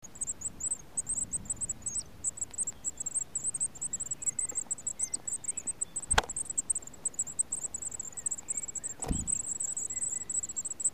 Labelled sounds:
European Crested Tit (Lophophanes cristatus)
- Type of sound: begging call
- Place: Viernheimer Heide, Germany
- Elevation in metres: 98
- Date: 2010-04-29 15:40
- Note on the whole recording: same birds as XC 49885, both adults visiting their nest site simultaneously. After a little discussion on who is first, one after the other coming into nest to feed their young. Nest site unusual in the center of a partly decomposed fence post with a vertical entrance and no roof over the nest, recorded with a small lavalier microphone hidden behind a part of decomposed wood